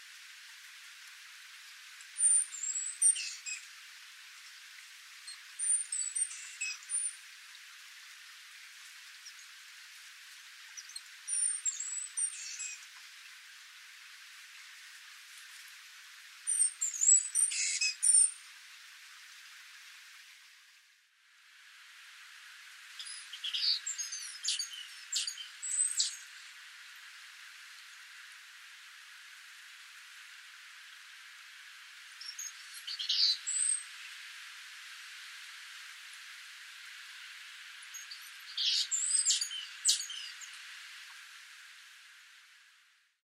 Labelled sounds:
Great Tit (Parus major)
- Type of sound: subsong